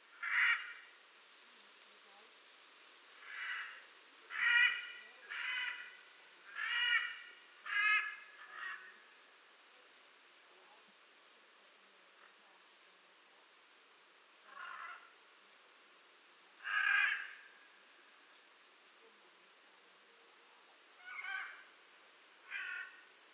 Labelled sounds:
Military Macaw (Ara militaris)
- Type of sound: call